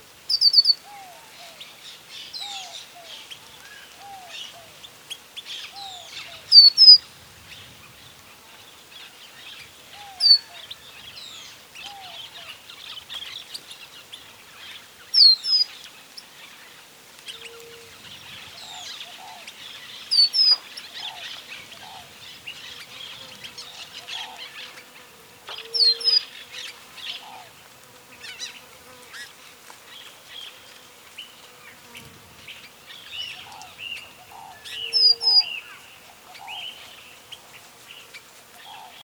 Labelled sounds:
Scrub Euphonia (Euphonia affinis)
- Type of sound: song